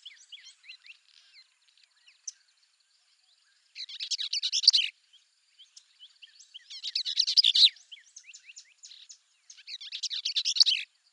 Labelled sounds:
Bell's Vireo (Vireo bellii)
- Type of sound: song